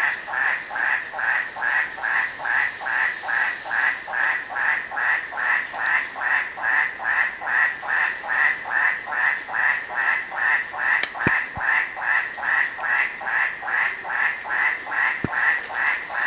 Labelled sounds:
Forbes's Forest Rail (Rallicula forbesi)
- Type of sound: song